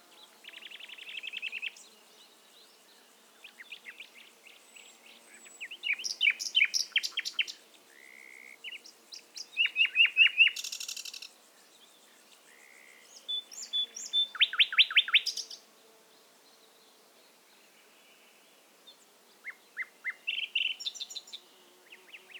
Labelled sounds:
Common Nightingale (Luscinia megarhynchos)
- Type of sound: song